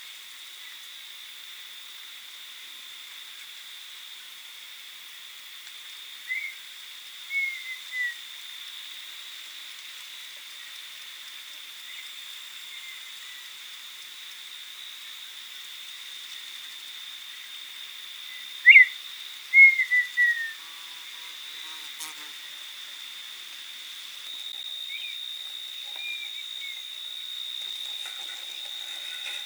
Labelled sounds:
Red-winged Tinamou (Rhynchotus rufescens)
- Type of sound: song